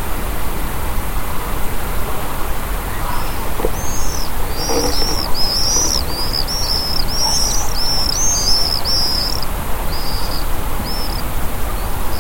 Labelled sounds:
Common Swift (Apus apus)
- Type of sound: song